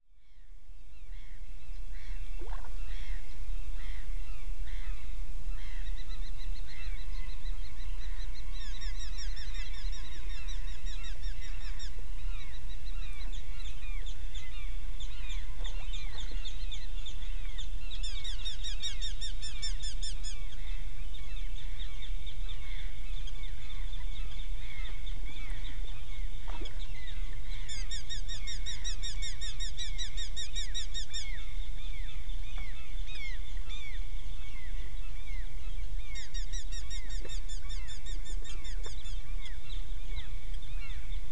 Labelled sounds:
Common Kestrel (Falco tinnunculus)
- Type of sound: call, flight call
- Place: Hällögern; Västerbotten, Sweden
- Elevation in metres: 0
- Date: 2022-07-12 23:00